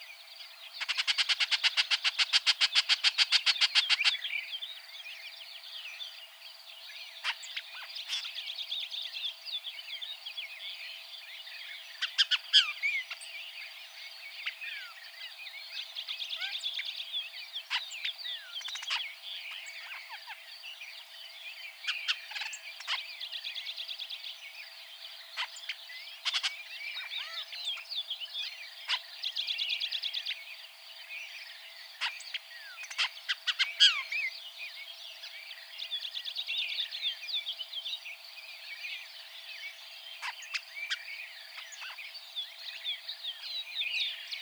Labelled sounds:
Bullock's Oriole (Icterus bullockii)